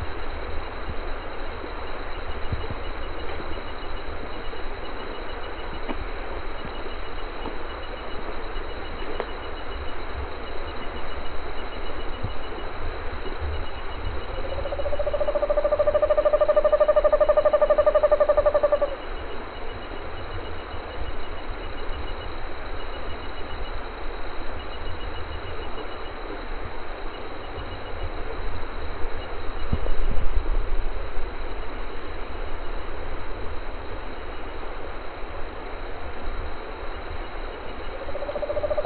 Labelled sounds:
Long-tufted Screech Owl (Megascops sanctaecatarinae)
- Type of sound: song